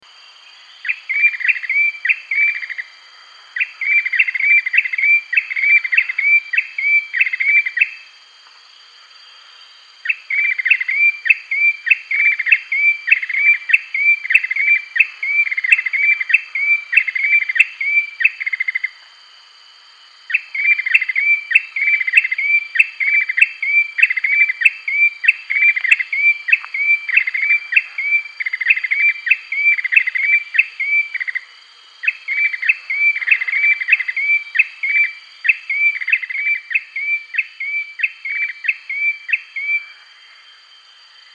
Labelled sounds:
Rufous-tailed Tailorbird (Orthotomus sericeus)
- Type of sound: song
- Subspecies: hesperius
- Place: Johor, Panti Forest Reserve, Bunker Trail, c.1km, Malaysia
- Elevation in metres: 30
- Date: 2013-03-23 08:24